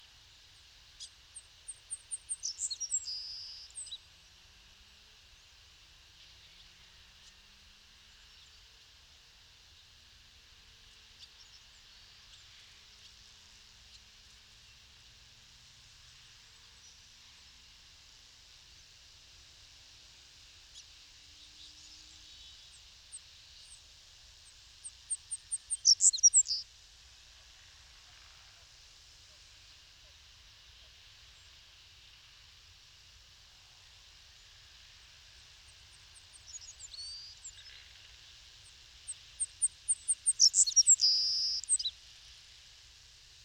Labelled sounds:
Savannah Sparrow (Passerculus sandwichensis)
- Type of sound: song
- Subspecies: brunnescens
- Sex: male
- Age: adult
- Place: Iztapalapa (near Ciudad de México), Ciudad de México, Mexico
- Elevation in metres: 2200
- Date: 2020-09-07 08:00